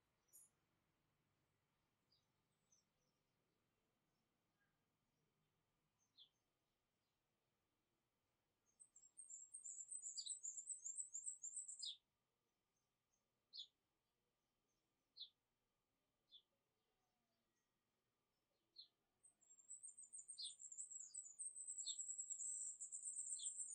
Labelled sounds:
Western Spindalis (Spindalis zena)
- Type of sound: song
- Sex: male
- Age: adult
- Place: Calle Camilo Cienfuegos, Viñales, Viñales, Pinar del Río, Cuba
- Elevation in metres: 150
- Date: 2021-03-01 09:30
- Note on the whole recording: Perching on the top of the mamey tree in a backyard